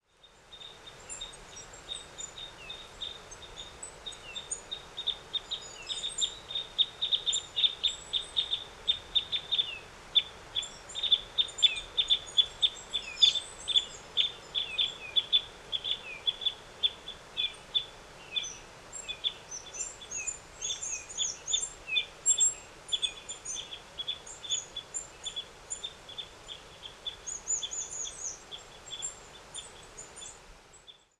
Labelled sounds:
Parrot Crossbill (Loxia pytyopsittacus)
- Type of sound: flight call
- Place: Norum, Robertsfors Ö, Robertsfors Municipality, Västerbottens län, Sweden
- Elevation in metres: 0
- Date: 2023-10-18 09:00
- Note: SNR 37dB (ISO/ITU). Call type N21